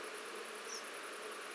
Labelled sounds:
European Pied Flycatcher (Ficedula hypoleuca)
- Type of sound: nocturnal flight call
- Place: Bardanac (near Pessac), Gironde, Nouvelle-Aquitaine, France
- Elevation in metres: 30
- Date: 2021-08-14 03:00